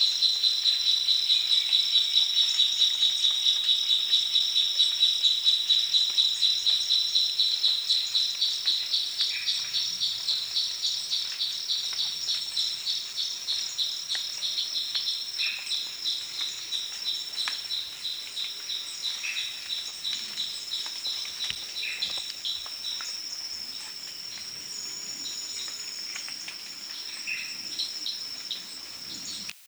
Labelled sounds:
Plain-winged Woodcreeper (Dendrocincla turdina)